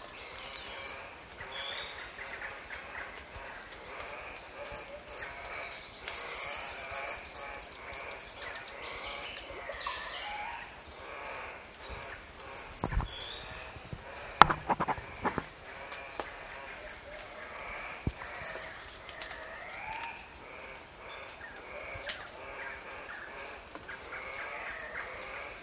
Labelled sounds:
Andean Cock-of-the-rock (Rupicola peruvianus)
- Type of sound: call